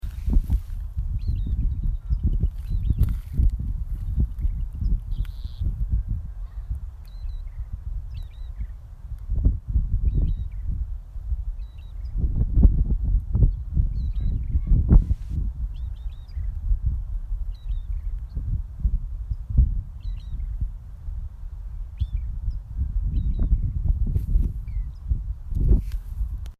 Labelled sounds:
Loggerhead Shrike (Lanius ludovicianus)
- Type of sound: song
- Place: California (near Chula Vista), San Diego County, California, United States
- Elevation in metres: 0
- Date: 2017-01-01 15:48
- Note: Seen on top of a Great Salt Bush past the large patch of dead ice plant in front of the Discovery Center. This is the first time I have obtained audible proof of a Loggerhead Shrike